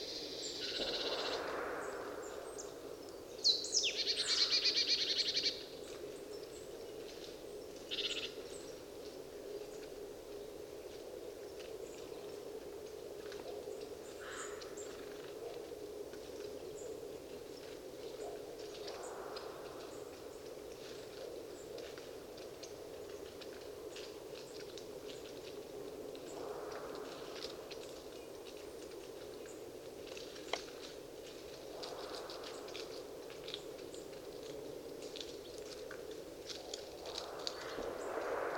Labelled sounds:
Long-tailed Tit (Aegithalos caudatus)